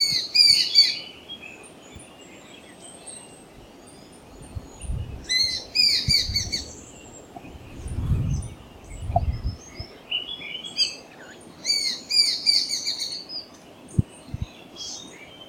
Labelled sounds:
Japanese Sparrowhawk (Accipiter gularis)
- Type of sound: call
- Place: Tai Po Kau, China
- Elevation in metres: 240
- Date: 2013-03-30 10:30
- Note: Assuming this species Noise removed, recording amplified